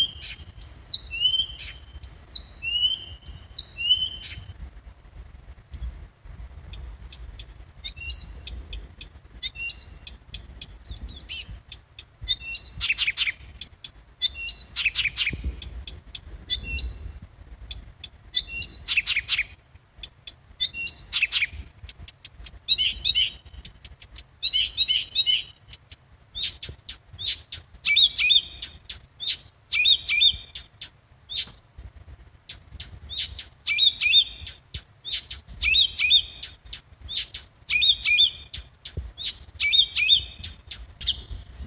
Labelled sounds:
Blyth's Reed Warbler (Acrocephalus dumetorum)